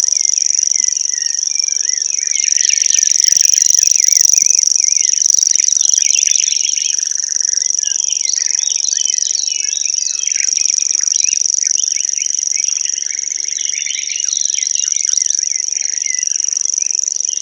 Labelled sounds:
Common Grasshopper Warbler (Locustella naevia)
- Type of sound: song